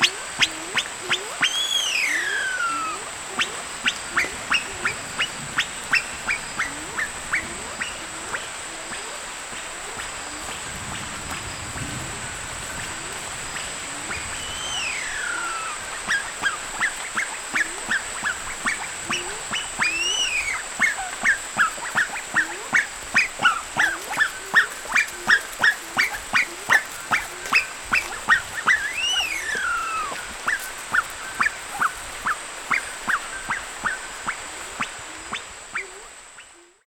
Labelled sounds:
Black Curassow (Crax alector)